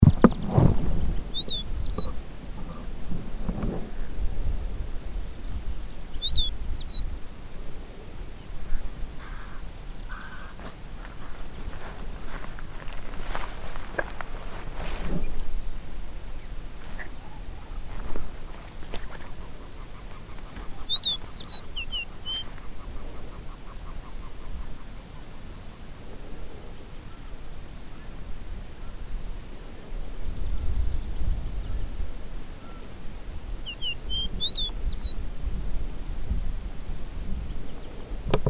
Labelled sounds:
Ibera Seedeater (Sporophila digiacomoi)
- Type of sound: song
- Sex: male
- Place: Estancia San Alonso (CLT), Corrientes, Argentina
- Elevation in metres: 60
- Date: 2010-12-27 07:00
- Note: Ind. 3. Sporophila digiacomoi sp nov. (López-Lanús 2015). BLL 297-029. Corte total original (espécimen acústico para estudio)